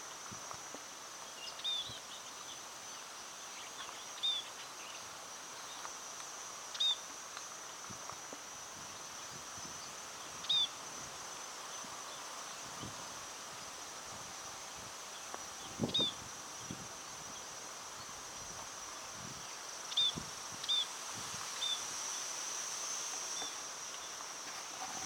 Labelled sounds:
Scaly-breasted Munia (Lonchura punctulata)
- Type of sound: call
- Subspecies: topela
- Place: Chanthaburi, Amphoe Mueang Chanthaburi, Chang Wat Chanthaburi, Thailand
- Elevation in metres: 0
- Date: 2019-08-22 07:10